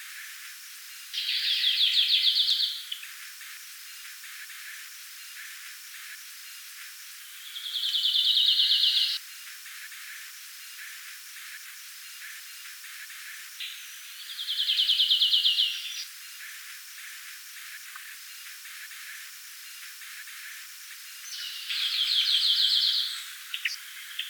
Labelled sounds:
Rand's Warbler (Randia pseudozosterops)
- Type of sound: song
- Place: Moramanga, Toamasina, Madagascar
- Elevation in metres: 1000
- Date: 2015-11-12 07:30